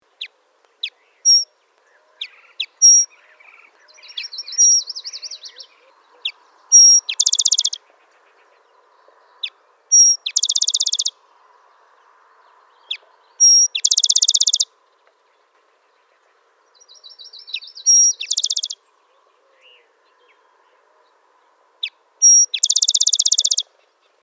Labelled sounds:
Rufous-winged Sparrow (Peucaea carpalis)
- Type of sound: call, song
- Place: Arivaca Cienega, Pima Co., Arizona, United States
- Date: 2009-05-22 10:00
- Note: what BNA calls 'Type II song'